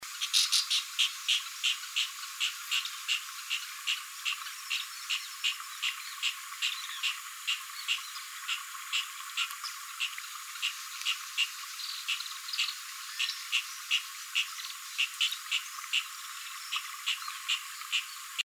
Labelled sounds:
Amazon Kingfisher (Chloroceryle amazona)
- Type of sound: call
- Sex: male
- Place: Finca San Jorge, Morelia/Caquetá, Colombia
- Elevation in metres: 240
- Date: 2021-04-13 11:30
- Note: sobre la rivera del rio Bodoquero